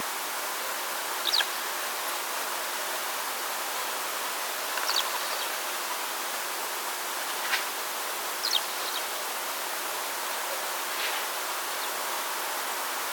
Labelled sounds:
Eurasian Skylark (Alauda arvensis)
- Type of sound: nocturnal flight call
- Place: Solsonès (near Solsona), Lleida, Catalunya, Spain
- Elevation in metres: 700
- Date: 2021-10-17 01:00
- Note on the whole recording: Recorded using Song meter mini set up for NOCMIG night recording. Suburban habitat with groves and some fields